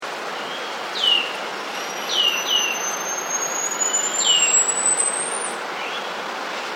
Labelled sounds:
Barred Fruiteater (Pipreola arcuata)
- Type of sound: Long, very high-pitched, rising whistle
- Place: Cotapata, down in the valley, La Paz, Bolivia
- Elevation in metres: 1800
- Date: 1997-09-09 16:13
- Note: Certainty: 90%. At 2445 m